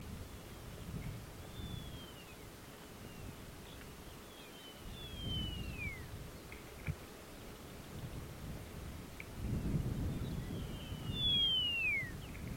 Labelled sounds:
Benguela Long-billed Lark (Certhilauda benguelensis)
- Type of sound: song
- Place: Erongo Region, Namibia
- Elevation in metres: 800
- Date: 2017-02-19 10:00